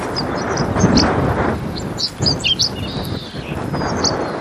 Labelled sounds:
Correndera Pipit (Anthus correndera)
- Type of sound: flight call, song
- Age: adult
- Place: Mostardas, Rio Grande do Sul, Brazil
- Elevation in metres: 10
- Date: 2021-11-09 14:36